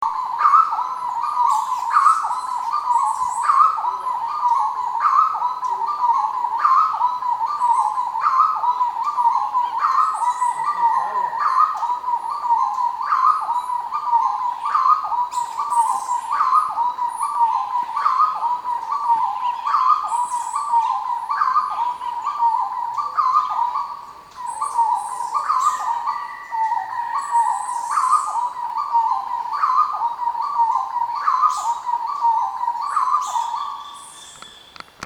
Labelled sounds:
Spotted Wood Quail (Odontophorus guttatus)
- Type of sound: song
- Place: PN. La Muralla, Olancho, Honduras
- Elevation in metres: 1300
- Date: 2017-08-19 06:00